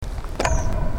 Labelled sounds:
Red-throated Pipit (Anthus cervinus)
- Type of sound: flight call
- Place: Piaski, nowodworski, pomorskie, Poland
- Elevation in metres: 30
- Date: 2017-10-01 09:00